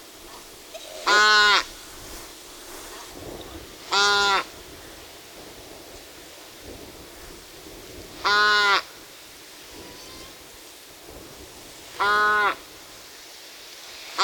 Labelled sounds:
Australian White Ibis (Threskiornis molucca)
- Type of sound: call